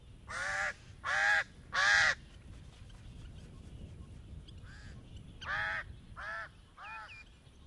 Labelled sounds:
Pied Crow (Corvus albus)
- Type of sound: flight call
- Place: Assouindé, Sud-Comoé, Ivory Coast
- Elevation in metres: 10
- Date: 2016-02-14 08:00